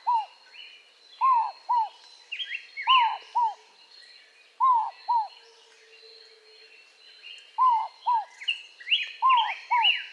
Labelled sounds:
Inca Dove (Columbina inca)
- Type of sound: song